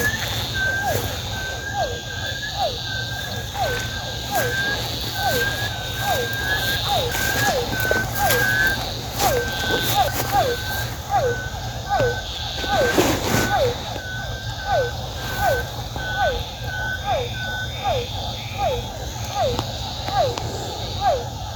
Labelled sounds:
Uniform Crake (Amaurolimnas concolor)
- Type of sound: song
- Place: Pisicultura - Goiânia, Goiânia, Goiás, Brazil
- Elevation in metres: 700
- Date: 2022-01-11 08:00